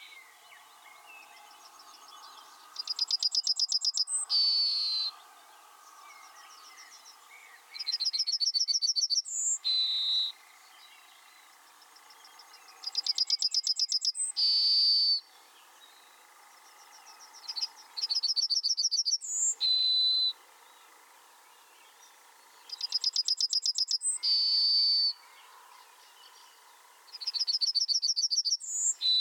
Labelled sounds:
Yellowhammer (Emberiza citrinella)
- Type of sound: song